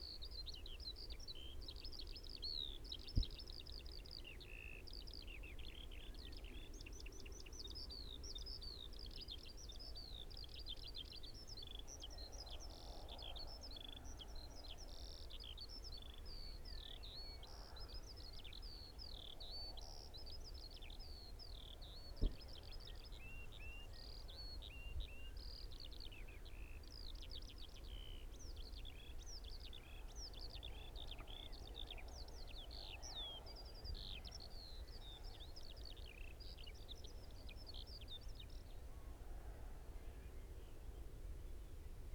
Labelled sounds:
Eurasian Skylark (Alauda arvensis)
- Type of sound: song
- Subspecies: arvensis
- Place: Ryedale District (near West Lutton), North Yorkshire, England, United Kingdom
- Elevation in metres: 110
- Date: 2021-06-01 07:46